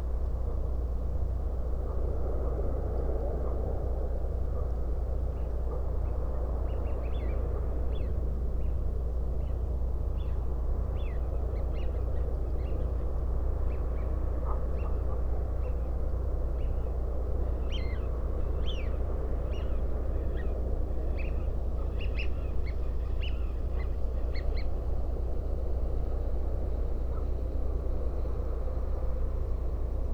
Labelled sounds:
Eurasian Wigeon (Mareca penelope)
- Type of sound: call, flight call
- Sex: male
- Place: Tacumshin Lake (East End), County Wexford, Ireland
- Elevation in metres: 0
- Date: 2023-11-25 05:30